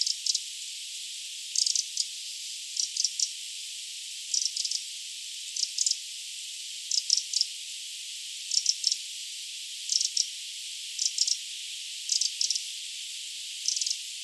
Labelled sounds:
Eurasian Wren (Troglodytes troglodytes)
- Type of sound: alarm call